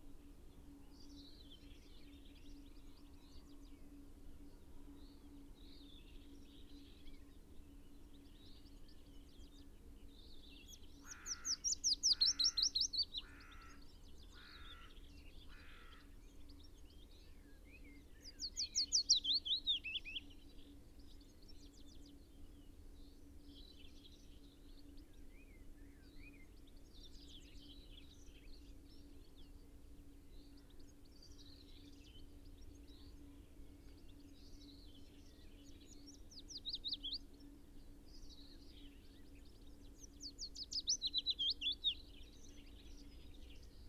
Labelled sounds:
Willow Warbler (Phylloscopus trochilus)
- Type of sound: song